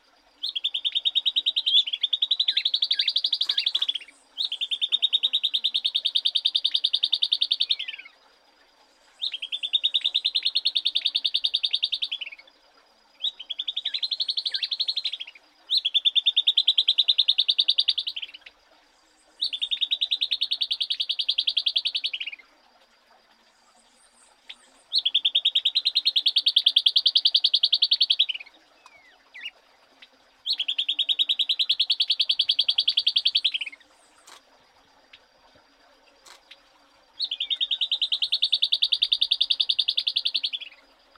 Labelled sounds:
Silvered Antbird (Sclateria naevia)
- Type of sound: subsong